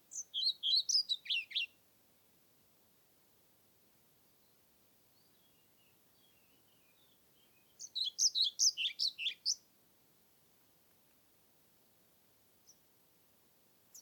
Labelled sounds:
European Pied Flycatcher (Ficedula hypoleuca)
- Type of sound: song